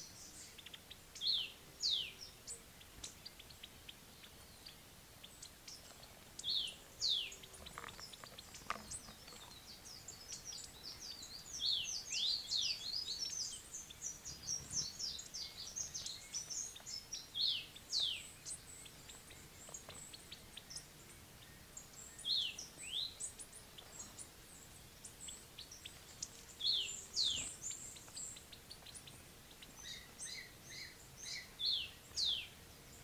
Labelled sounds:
White-throated Tyrannulet (Mecocerculus leucophrys)